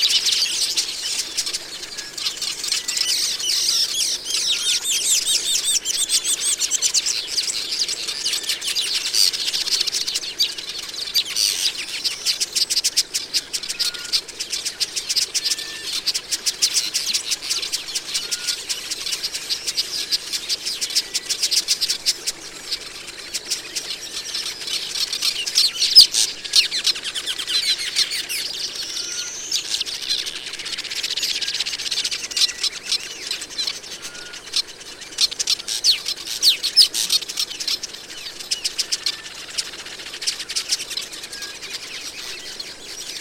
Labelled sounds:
Village Weaver (Ploceus cucullatus)
- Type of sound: song